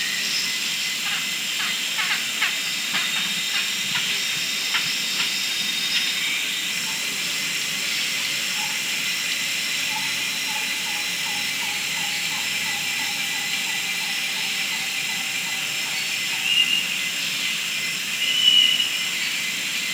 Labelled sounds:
Wallace's Hawk-Eagle (Nisaetus nanus)
- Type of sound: song